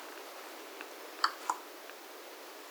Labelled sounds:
Northern Raven (Corvus corax)
- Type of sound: call
- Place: Görlitz (near Oybin), Dresden, Sachsen, Germany
- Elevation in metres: 500
- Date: 2018-08-13 13:30